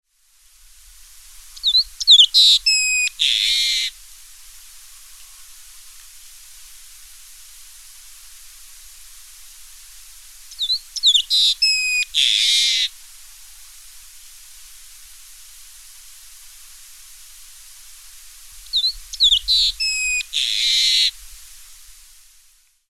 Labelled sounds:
Long-tailed Meadowlark (Leistes loyca)
- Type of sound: song
- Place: PN Quebrada del Condorito, Cordoba, Argentina
- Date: 2007-05-31